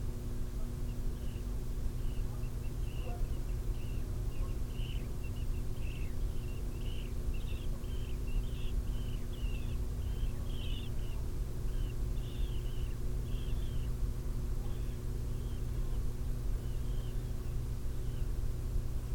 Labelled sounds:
Dunlin (Calidris alpina)
- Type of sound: nocturnal flight call
- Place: Cavan-Monaghan (near Millbrook), Peterborough County, Ontario, Canada
- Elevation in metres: 240
- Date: 2021-11-11 03:30